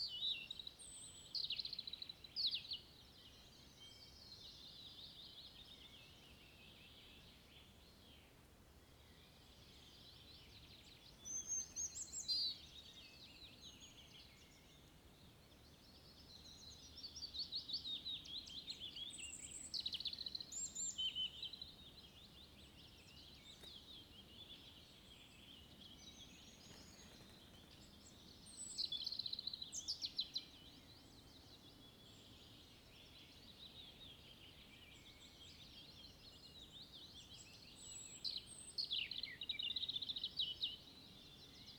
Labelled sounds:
European Robin (Erithacus rubecula)
- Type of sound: song